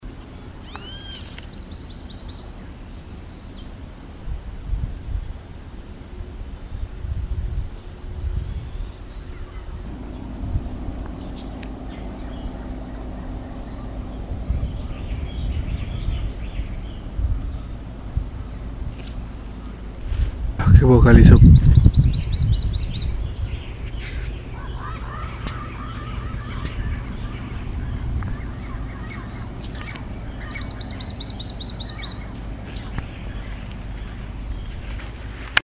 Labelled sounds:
Plumbeous Seedeater (Sporophila plumbea)
- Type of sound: song
- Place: Cumaribo, Vichada, Colombia
- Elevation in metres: 110
- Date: 2008-10-10 07:30